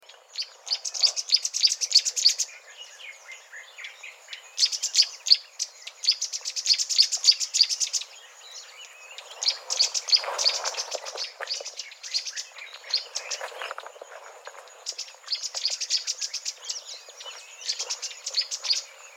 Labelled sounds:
Tawny-flanked Prinia (Prinia subflava)
- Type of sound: song
- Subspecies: melanorhyncha
- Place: Nandi County, Kenya
- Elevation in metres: 1500
- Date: 2016-10-27 10:00